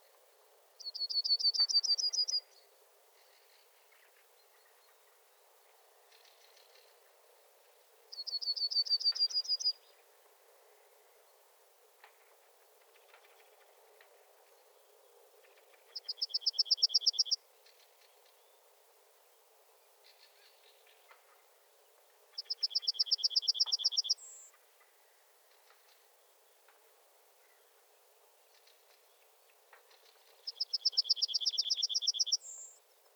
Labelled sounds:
Yellowhammer (Emberiza citrinella)
- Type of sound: song
- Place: Krondiket, Falun, Sweden
- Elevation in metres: 220
- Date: 1979-05-07 06:00
- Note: Two song variations from the same bird, in a tree close to an open field. Sunny, no wind, -2 degrees. (An old tape recording)